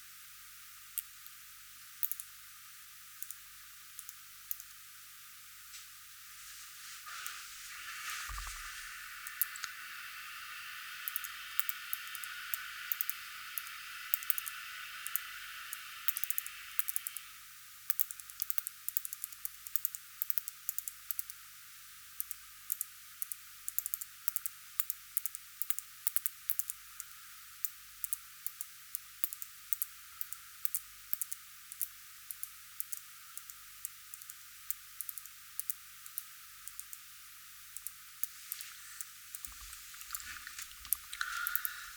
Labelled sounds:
Sickle-bearing Bush-cricket (Phaneroptera falcata)
- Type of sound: calling song